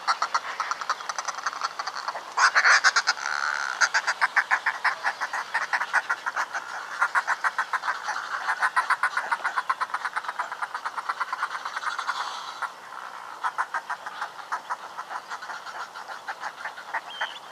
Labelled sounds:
Northern Fulmar (Fulmarus glacialis)
- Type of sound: call